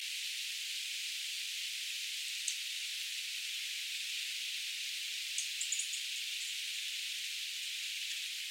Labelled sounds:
Dark-eyed Junco (Junco hyemalis)
- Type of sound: call
- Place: Algonquin Highlands, Haliburton County, Ontario, Canada
- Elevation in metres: 380
- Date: 2014-10-18 15:00
- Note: Flushed from side of Skidoo trail